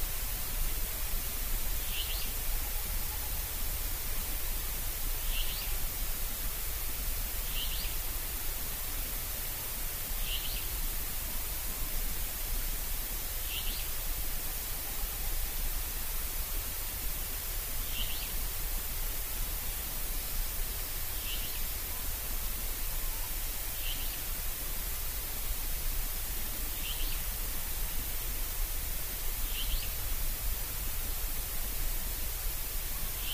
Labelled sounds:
Alder Flycatcher (Empidonax alnorum)
- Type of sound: song